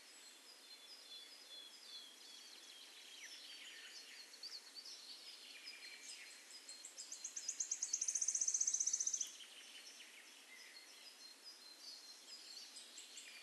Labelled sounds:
Greater Spotted Eagle (Clanga clanga)
- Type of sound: call